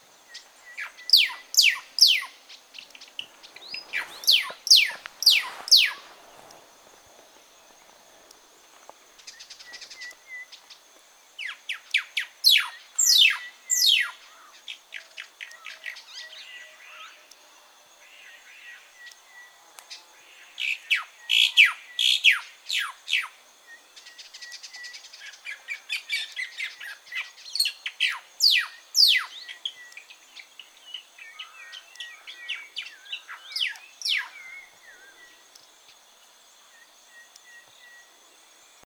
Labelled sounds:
White-browed Sparrow-Weaver (Plocepasser mahali)
- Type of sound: song